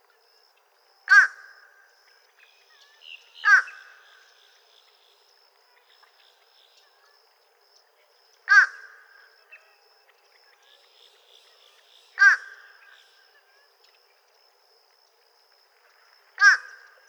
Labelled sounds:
Fish Crow (Corvus ossifragus)
- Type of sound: call